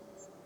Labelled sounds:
European Robin (Erithacus rubecula)
- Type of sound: flight call, nocturnal flight call
- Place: Wijk bij Duurstede, Utrecht, Netherlands
- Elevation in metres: 4
- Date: 2020-05-08 04:18